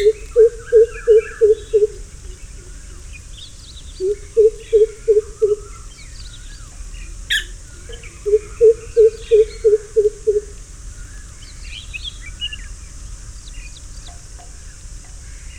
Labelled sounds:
Greater Coucal (Centropus sinensis)
- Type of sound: call